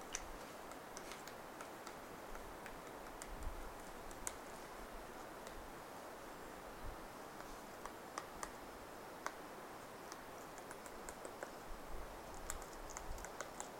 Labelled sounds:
Eurasian Three-toed Woodpecker (Picoides tridactylus)